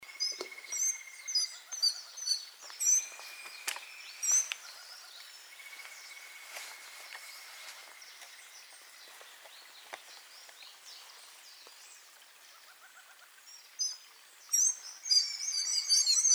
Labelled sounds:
Hooded Mountain Tanager (Buthraupis montana)
- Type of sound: song
- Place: Above Leimebamba, Amazonas dept., Peru
- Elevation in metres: 3200
- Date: 2013-06-15 06:00
- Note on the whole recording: Natural flight duet from two birds over moderate stature forest (10-15m). Flew in a semi-circle over canopy as the vocalizations became more excited, then dove back into forest at end